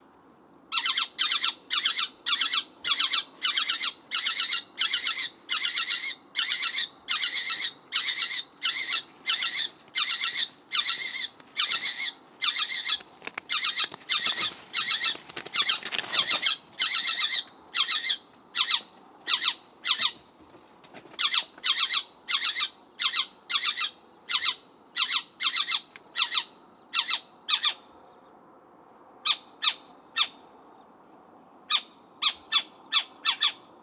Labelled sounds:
Little Owl (Athene noctua)
- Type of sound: alarm call
- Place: Hessay, York, England, United Kingdom
- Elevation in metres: 20
- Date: 2023-05-21 22:00